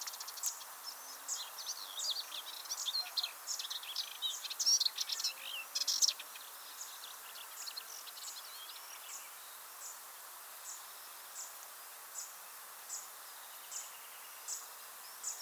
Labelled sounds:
Melodious Warbler (Hippolais polyglotta)
- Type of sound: song
- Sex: male
- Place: Sítio de Cabanas, São Vicente, Braga, Braga, Portugal
- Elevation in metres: 150
- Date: 2022-04-29 12:22